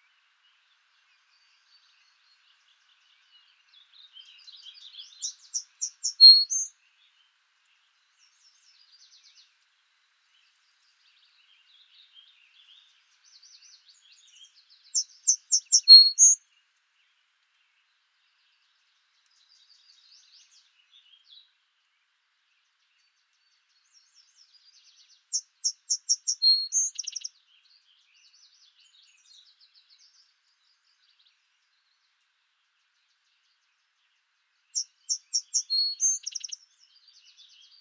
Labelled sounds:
Song Sparrow (Melospiza melodia)
- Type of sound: song